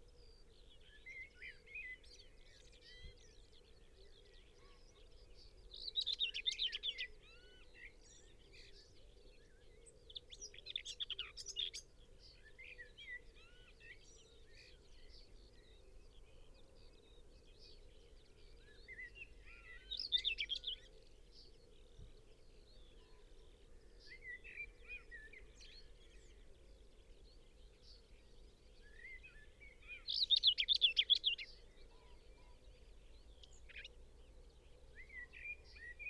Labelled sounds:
Common Whitethroat (Curruca communis)
- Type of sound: song